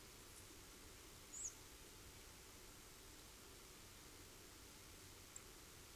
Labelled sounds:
Hawfinch (Coccothraustes coccothraustes)
- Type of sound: nocturnal flight call
- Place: Guerfand, Saône-et-Loire, Bourgogne-Franche-Comté, France
- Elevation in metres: 200
- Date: 2021-10-16 01:18
- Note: In the middle of the night, migrating